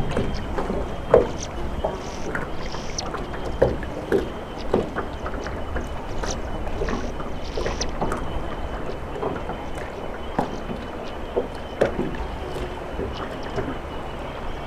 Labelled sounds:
Black-collared Swallow (Pygochelidon melanoleuca)